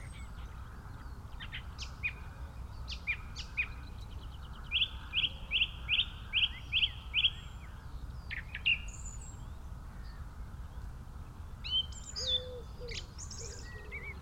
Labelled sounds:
Song Thrush (Turdus philomelos)
- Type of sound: song